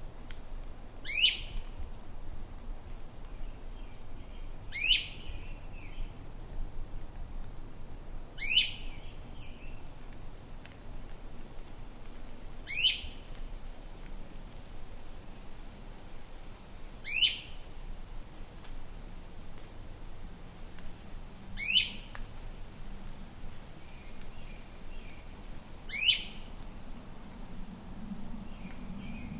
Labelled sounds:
Great Crested Flycatcher (Myiarchus crinitus)
- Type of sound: song